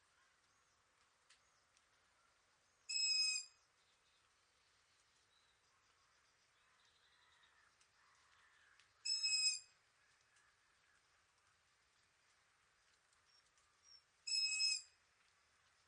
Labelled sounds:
Long-eared Owl (Asio otus)
- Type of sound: call